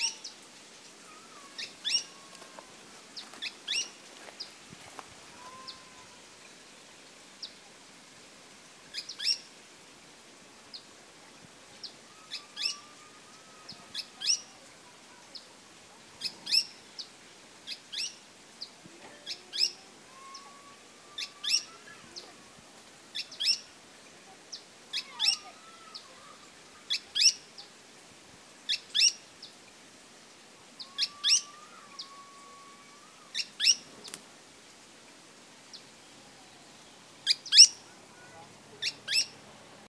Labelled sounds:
Azara's Spinetail (Synallaxis azarae)
- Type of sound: song